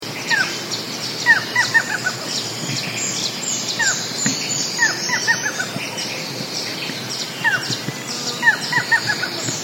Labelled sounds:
Barred Forest Falcon (Micrastur ruficollis)
- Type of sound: call
- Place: Old rd Cochabamba - V. Tunari, Camp 4; Carrasco NP, Cochabamba, Bolivia
- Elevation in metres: 1000
- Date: 1996-08-24 6:08